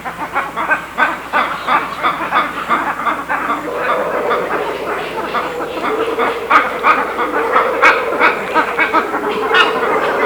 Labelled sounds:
Boat-billed Heron (Cochlearius cochlearius)
- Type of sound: call